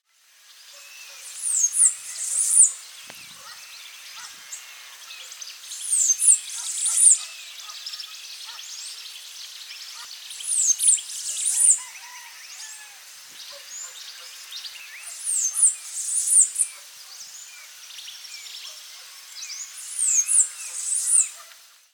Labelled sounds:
Bananaquit (Coereba flaveola)
- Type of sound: song
- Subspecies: mexicana
- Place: Ujarras, Cartago, Costa Rica
- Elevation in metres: 1000
- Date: 2019-07-14 10:30